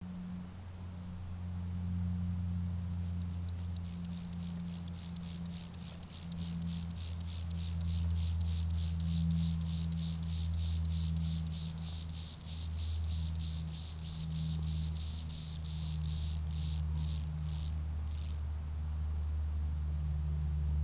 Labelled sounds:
Chorthippus mollis
- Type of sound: calling song
- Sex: male
- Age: adult
- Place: Kennemerduinen, Netherlands
- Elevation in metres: 5
- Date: 1992-08-15
- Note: vliegtuigen + wind, op 0.02